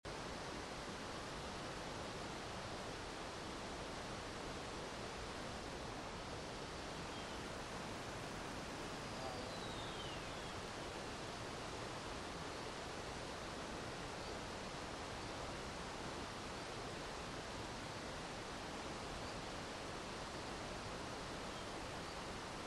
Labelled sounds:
Tawny Fish Owl (Ketupa flavipes)
- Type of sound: call
- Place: Tang Jia He Nature Reserve, Sichuan. Near entrance, China
- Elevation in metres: 1300
- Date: 2016-05-30 18:30
- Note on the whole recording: Same bird as in XC322762